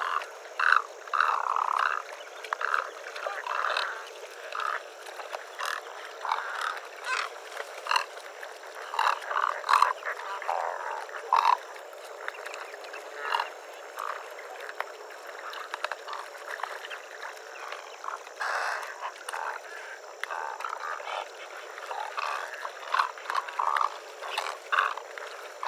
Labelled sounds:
Great Egret (Ardea alba)
- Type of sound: call